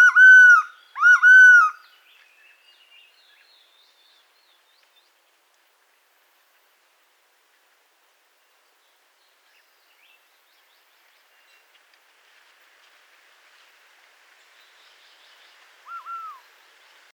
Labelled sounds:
Golden-headed Quetzal (Pharomachrus auriceps)
- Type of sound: song